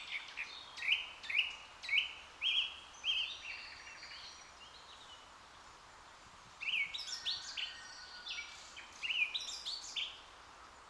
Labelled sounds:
Song Thrush (Turdus philomelos)
- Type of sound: song